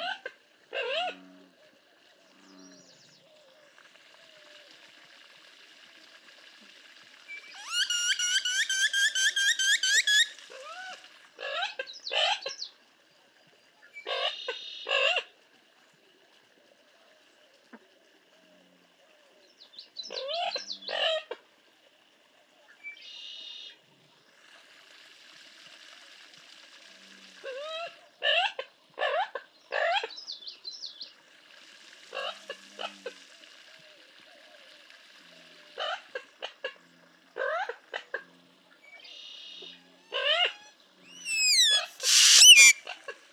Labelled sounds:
American Coot (Fulica americana)
- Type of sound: call